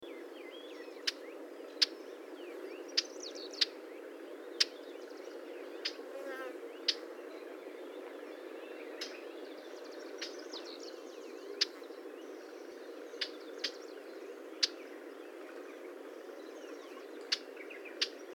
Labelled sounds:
Arabian Warbler (Curruca leucomelaena)
- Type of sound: call
- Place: Ain Hamran, Oman
- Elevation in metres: 50
- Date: 2010-01-31 10:00